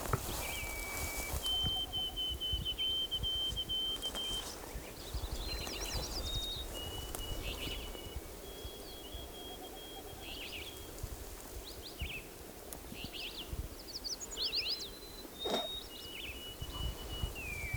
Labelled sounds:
White-throated Sparrow (Zonotrichia albicollis)
- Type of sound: song